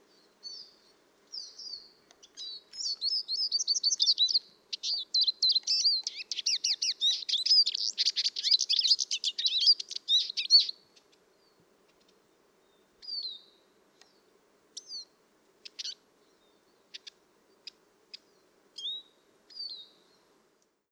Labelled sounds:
Eurasian Siskin (Spinus spinus)
- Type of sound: call, song
- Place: Vargträsk, Lycksele Municipality, Västerbottens län, Sweden
- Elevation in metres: 280
- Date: 2019-07-10 20:30